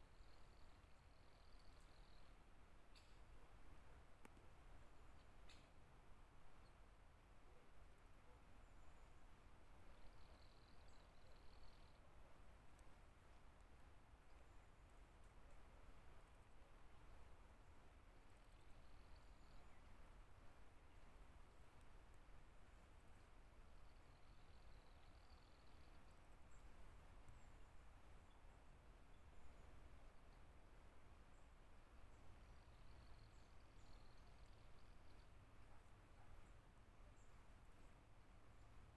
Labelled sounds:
Savi's Warbler (Locustella luscinioides)
- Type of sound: subsong
- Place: Polcenigo, Province of Pordenone, Friuli-Venezia Giulia, Italy
- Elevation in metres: 60
- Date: 2023-09-11 19:30
- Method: in the hand